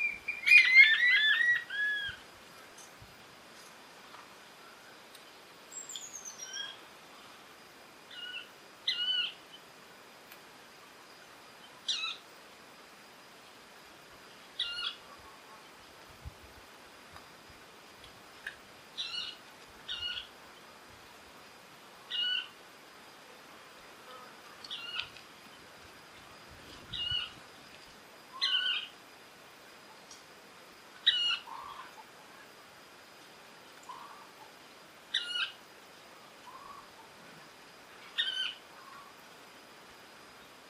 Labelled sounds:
Narrow-billed Woodcreeper (Lepidocolaptes angustirostris)